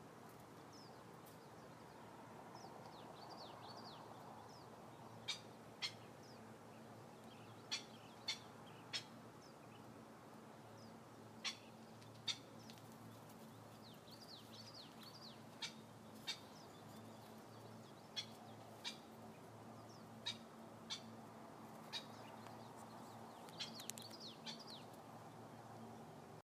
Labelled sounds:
Ridgway's Rail (Rallus obsoletus)
- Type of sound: call